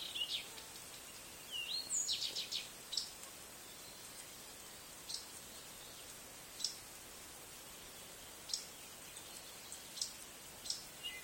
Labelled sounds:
Blyth's Reed Warbler (Acrocephalus dumetorum)
- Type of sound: song